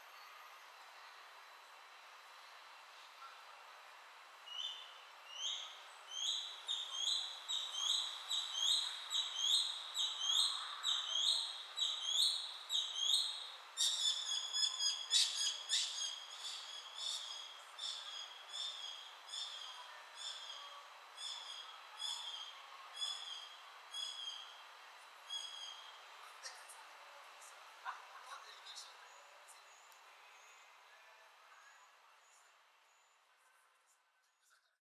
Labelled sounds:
Crested Goshawk (Accipiter trivirgatus)
- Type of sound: song